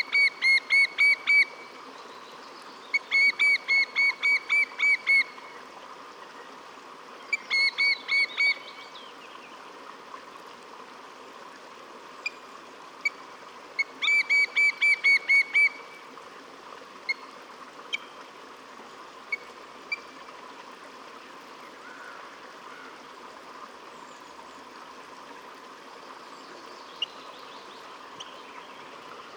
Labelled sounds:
Little Grebe (Tachybaptus ruficollis)
- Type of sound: alarm call